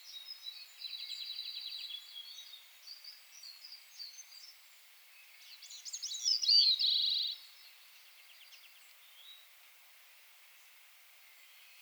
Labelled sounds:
Bicknell's Thrush (Catharus bicknelli)
- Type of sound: song